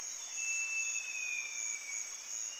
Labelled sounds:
Great Jacamar (Jacamerops aureus)
- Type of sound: song
- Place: Alto Japurá, margem direita., Brazil
- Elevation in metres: 90
- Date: 2014-09-06 07:00
- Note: High Japurá, right bank. 65 km from Vila Bittencourt at the border. Terra firme forest